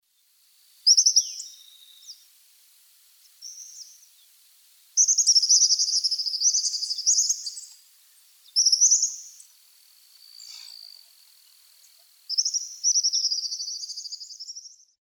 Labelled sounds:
Tropical Kingbird (Tyrannus melancholicus)
- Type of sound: call
- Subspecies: melancholicus
- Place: Napo: 'Cabañas San Isidro', 1-2 km SW Cosanga, Ecuador
- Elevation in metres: 2000